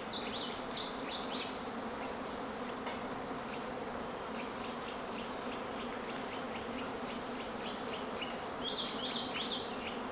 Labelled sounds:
Long-tailed Tit (Aegithalos caudatus)
- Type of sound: call